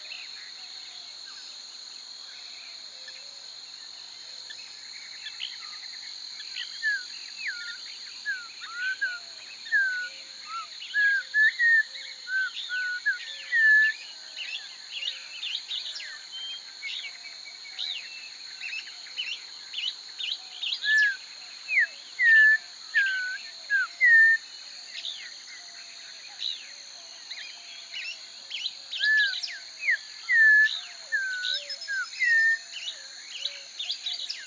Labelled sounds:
Audubon's Oriole (Icterus graduacauda)